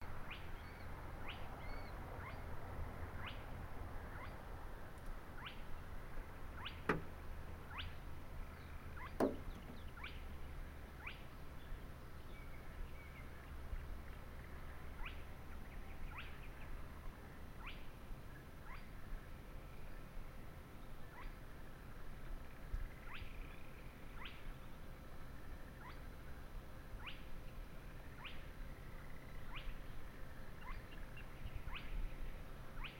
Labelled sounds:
Spotted Crake (Porzana porzana)
- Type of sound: song
- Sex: male
- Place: Gmina Świątki (near Kalisty), olsztyński, Warmińsko-Mazurskie, Poland
- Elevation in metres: 90
- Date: 2020-05-30 00:30